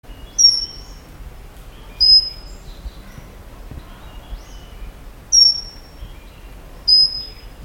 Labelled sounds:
Pygmy Cupwing (Pnoepyga pusilla)
- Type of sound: song
- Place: Hong Kong, China
- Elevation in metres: 200
- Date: 2020-02-23 11:00